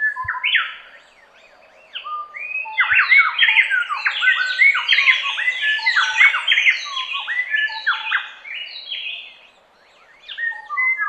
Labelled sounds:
Whiskered Wren (Pheugopedius mystacalis)
- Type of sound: song